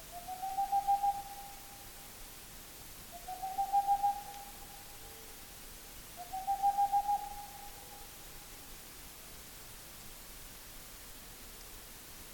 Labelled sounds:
Boreal Owl (Aegolius funereus)
- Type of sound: song